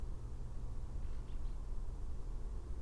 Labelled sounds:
Ring Ouzel (Turdus torquatus)
- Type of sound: nocturnal flight call
- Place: Great Britain, North Yorkshire, England, United Kingdom
- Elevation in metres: 30
- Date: 2021-04-14 01:30